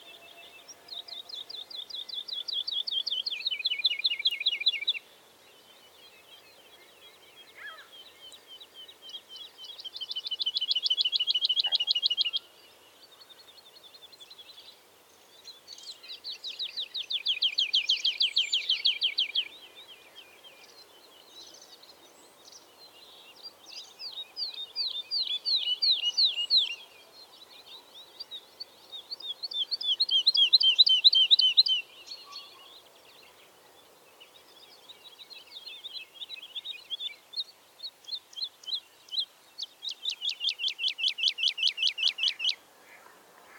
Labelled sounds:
Woodlark (Lullula arborea)
- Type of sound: song
- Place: Kalmthout, Antwerpen, Vlaanderen, Belgium
- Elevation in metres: 20
- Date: 2020-04-07 00:00